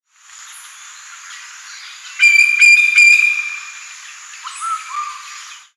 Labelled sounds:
Ringed Woodpecker (Celeus torquatus)
- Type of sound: song
- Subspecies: torquatus
- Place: Caño Colorado, Monagas 0 -, Venezuela
- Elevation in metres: 20
- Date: 1995-01-14 08:20